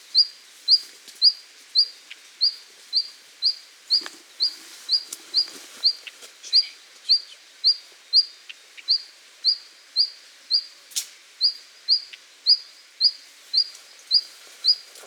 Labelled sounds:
Red-flanked Bluetail (Tarsiger cyanurus)